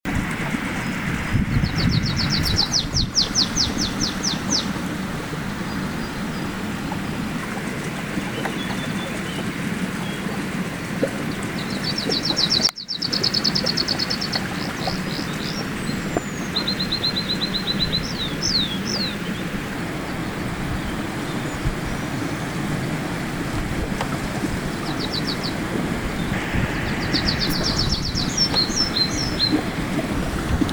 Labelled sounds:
Tree Pipit (Anthus trivialis)
- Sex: male
- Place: Santo André, Montalegre, Vila Real, Portugal
- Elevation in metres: 850
- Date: 2013-04-15 14:00